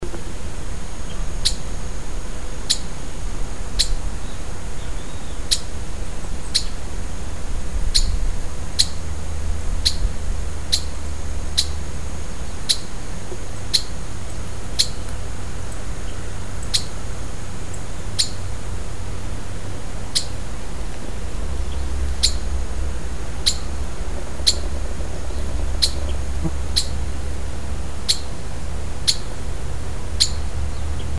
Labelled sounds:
Streaked Flycatcher (Myiodynastes maculatus)
- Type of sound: call
- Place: Km 290 road PR 150 Castro - Parana, Brazil
- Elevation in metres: 880
- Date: 2007-02-03 15:25